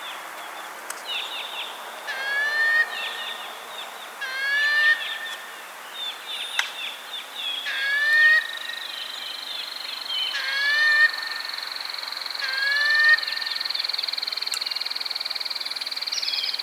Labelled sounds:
Hooded Mountain Toucan (Andigena cucullata)
- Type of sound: call